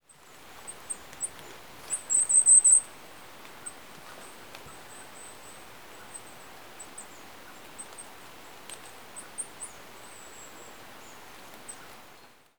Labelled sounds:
Goldcrest (Regulus regulus)
- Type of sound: call
- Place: Gemeinde Schlins (near Schlins), Feldkirch, Vorarlberg, Austria
- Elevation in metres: 550
- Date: 2021-12-29 10:00
- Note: 1 Goldcrest very close to me (2-4m), foraging close to the forest floor in young fir trees ZOOM H4n pro (+Windshield)